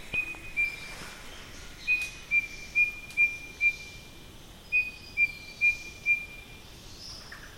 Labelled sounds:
Grey-headed Robin (Heteromyias cinereifrons)
- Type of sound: song
- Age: adult
- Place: Lake Eacham, Tablelands Regional, Queensland, Australia
- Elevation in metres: 750
- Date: 2020-02-29 08:00
- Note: No modification. The bird sang in the gardens of Chambers Wildlife Refuge